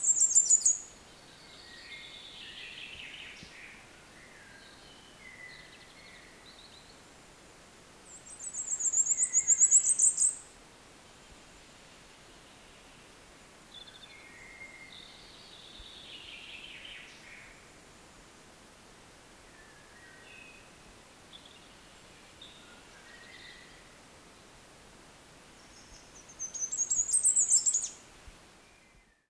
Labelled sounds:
Goldcrest (Regulus regulus)
- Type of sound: song
- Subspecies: azoricus
- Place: Azores, Portugal
- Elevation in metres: 700
- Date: 2015-07-05 14:30